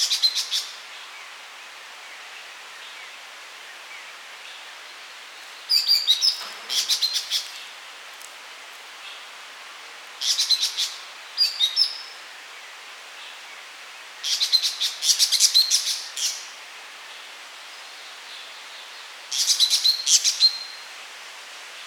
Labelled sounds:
Common Square-tailed Drongo (Dicrurus ludwigii)
- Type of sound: song